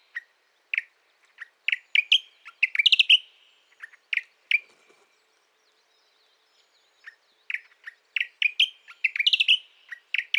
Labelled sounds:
Gray's Grasshopper Warbler (Helopsaltes fasciolatus)
- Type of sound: song